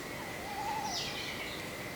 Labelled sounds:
Tawny Owl (Strix aluco)
- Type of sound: song
- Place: Vila Nova de Cacela (near Tavira), Vila Real de Santo António, Faro, Portugal
- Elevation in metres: 0
- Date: 2019-05-04 20:18